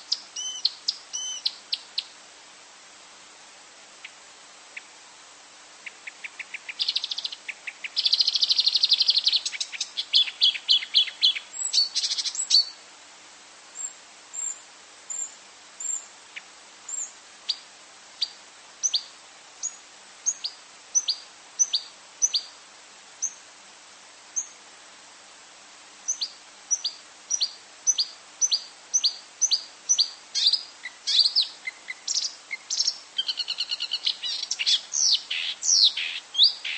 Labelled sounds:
Marsh Warbler (Acrocephalus palustris)
- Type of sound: song